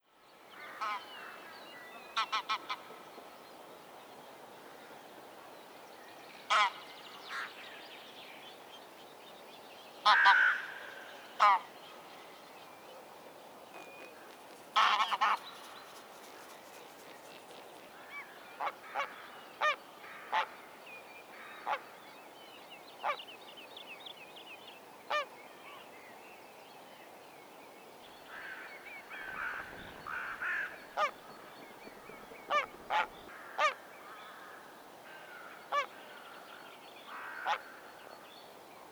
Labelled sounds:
Greylag Goose (Anser anser)
- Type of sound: call
- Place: Esiküla, Hiiu County, Estonia
- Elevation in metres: 0
- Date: 2022-05-15 08:30